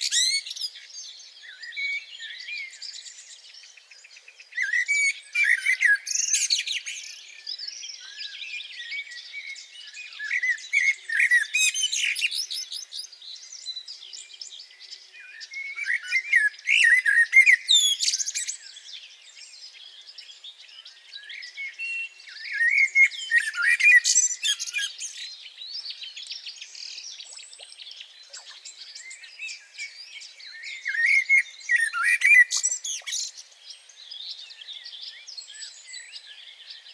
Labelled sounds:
Common Blackbird (Turdus merula)
- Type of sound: song